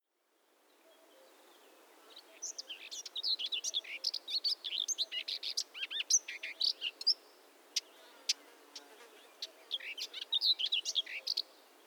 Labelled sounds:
Common Whitethroat (Curruca communis)
- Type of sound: call, song
- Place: Tychy, Mikołów County, śląskie, Poland
- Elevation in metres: 300
- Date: 2020-05-10 13:28
- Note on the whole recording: The same bird as XC556960. Edge of the forest, high pass filter 300 Hz 48 dB, ZOOM H1n